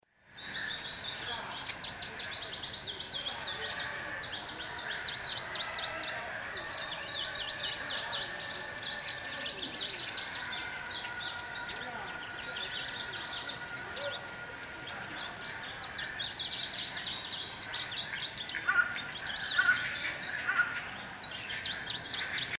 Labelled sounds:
Claudia's Leaf Warbler (Phylloscopus claudiae)
- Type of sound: call
- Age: adult
- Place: Beijing, Bei Jing Shi, China
- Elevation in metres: 50
- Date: 2022-04-24 09:30